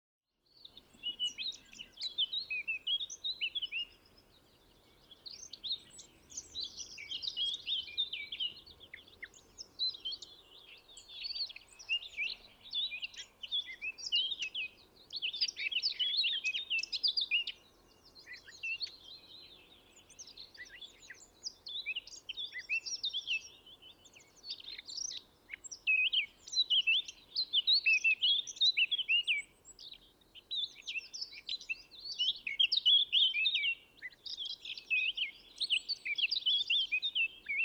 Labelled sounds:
Eurasian Blackcap (Sylvia atricapilla)
- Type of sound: song
- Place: Nes, Ringsaker, County of Hedmark, Norway
- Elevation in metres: 260
- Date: 2018-05-10 09:55